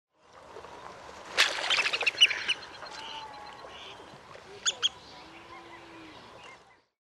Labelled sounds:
Marsh Sandpiper (Tringa stagnatilis)
- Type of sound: call
- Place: Lake Awassa, Ethiopia
- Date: 2015-12-16 18:00